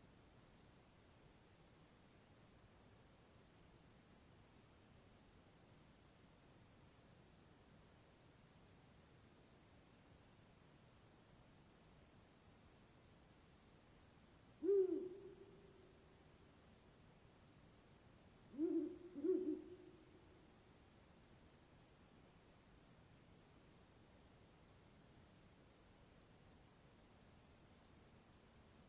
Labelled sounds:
Ural Owl (Strix uralensis)
- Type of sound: song